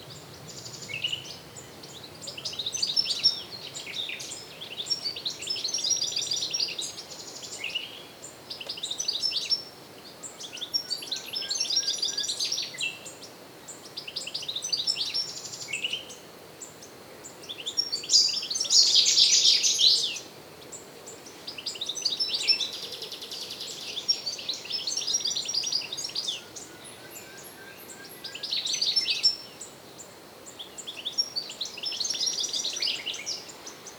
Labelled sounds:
European Goldfinch (Carduelis carduelis)